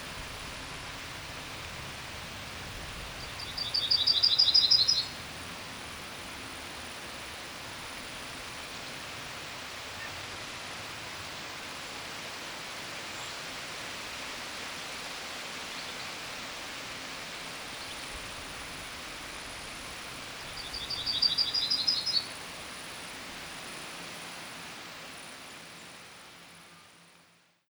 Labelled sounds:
Yellowhammer (Emberiza citrinella)
- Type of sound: song